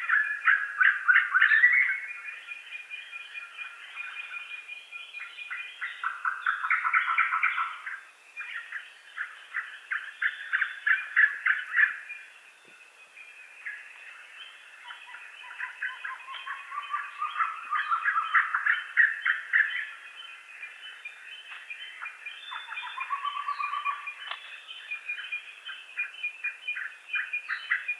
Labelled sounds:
Western Nicator (Nicator chloris)
- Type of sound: song